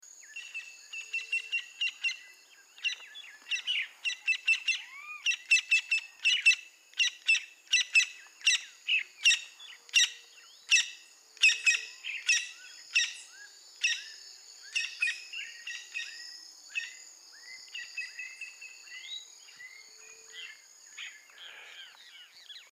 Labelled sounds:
Campo Flicker (Colaptes campestris)
- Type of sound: calling in flight
- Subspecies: campestris
- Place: Barba Azul Nature Reserve, Beni, Bolivia
- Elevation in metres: 150
- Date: 2021-11-15 06:25